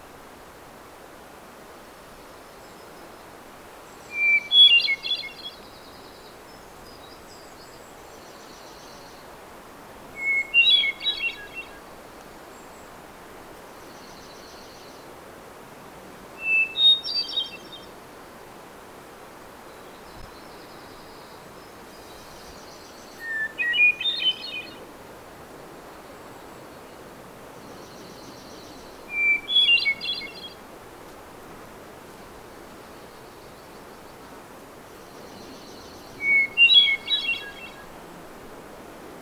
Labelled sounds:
Hermit Thrush (Catharus guttatus)
- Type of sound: song